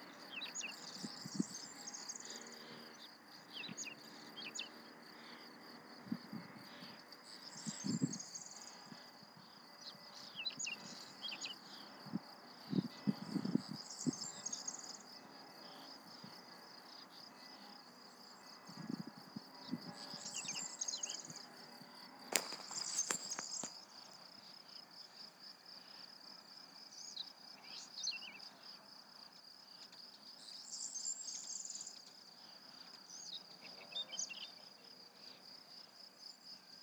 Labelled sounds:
Whinchat (Saxicola rubetra)
- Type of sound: song
- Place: Gmina Suchy Las (near Złotniki), Poznański, Wielkopolskie, Poland
- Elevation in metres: 100
- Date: 2020-05-27 18:00